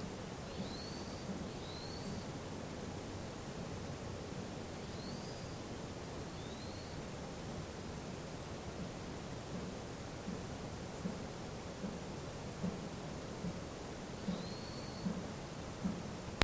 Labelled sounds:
White-banded Tyrannulet (Mecocerculus stictopterus)
- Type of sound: song